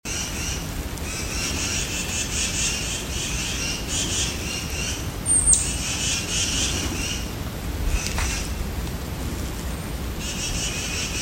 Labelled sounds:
Tufted Titmouse (Baeolophus bicolor)
- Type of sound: alarm call
- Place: Shelburne Farms, Shelburne, Vermont, United States
- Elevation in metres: 80
- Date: 2020-01-20 13:00